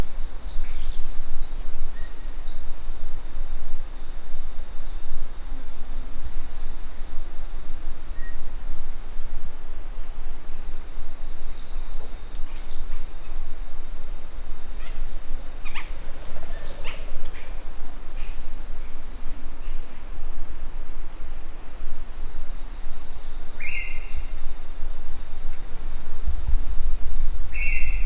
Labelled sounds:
Buff-faced Pygmy Parrot (Micropsitta pusio)
- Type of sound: call
- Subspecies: stresemanni
- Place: Sudest Island, Milne Bay Province, Papua New Guinea
- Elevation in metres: 150
- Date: 2014-12-19 12:00
- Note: Several were watched feeding on a trunk below the canopy in good forest, inland Sudest. I am not sure but it is possible there may have been a Louisiade Flowerpecker around (given the rubber band type plick, in particular near 17s) but I did not see it